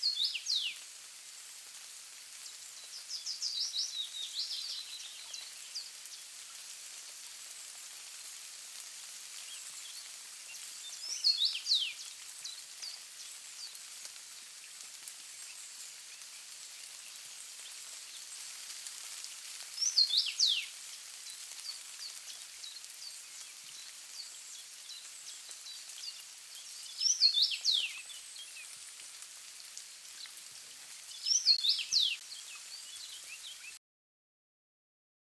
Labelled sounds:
Common Rosefinch (Carpodacus erythrinus)
- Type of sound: song